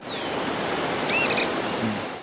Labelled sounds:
Cliff Flycatcher (Hirundinea ferruginea)
- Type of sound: call
- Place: Santa María, Boyacá, Colombia
- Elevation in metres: 1900
- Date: 2016-05-14 14:00